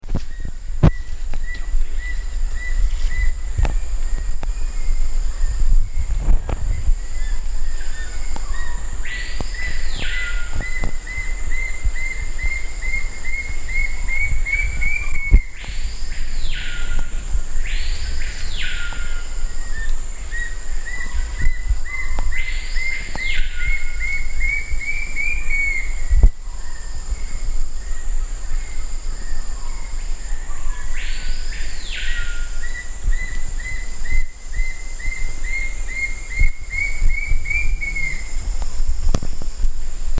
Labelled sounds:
Citron-bellied Attila (Attila citriniventris)
- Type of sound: song
- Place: Yuturi Lodge, Orellana, Ecuador
- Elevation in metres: 200
- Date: 2003-12-03 16:00